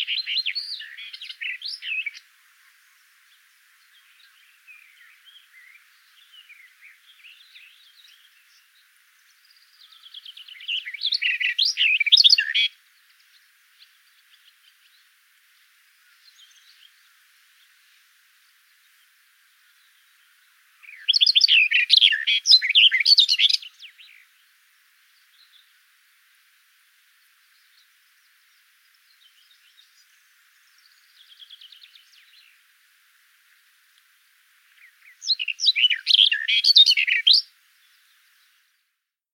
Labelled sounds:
Barred Warbler (Curruca nisoria)
- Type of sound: song